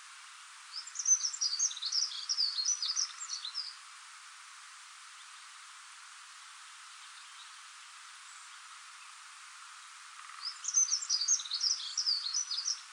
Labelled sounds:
Dunnock (Prunella modularis)
- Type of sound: song